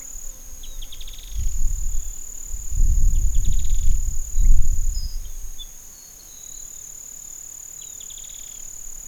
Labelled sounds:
Firewood-gatherer (Anumbius annumbi)
- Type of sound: song
- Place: Parque Nacional Serra da Canastra, São Roque de Minas, MG, Brazil
- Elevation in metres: 1100
- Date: 2016-12-31 05:00